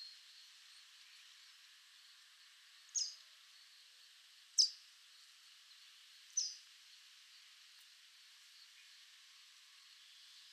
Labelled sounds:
Verdin (Auriparus flaviceps)
- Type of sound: song